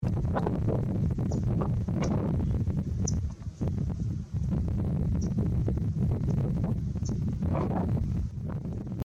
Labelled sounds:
American Yellow Warbler (Setophaga aestiva)
- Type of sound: call
- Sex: male
- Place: Argyll and Bute Council, Scotland, United Kingdom
- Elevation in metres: 10
- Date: 2023-10-03 12:00
- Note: Edited version of XC833532 to reduce wind noise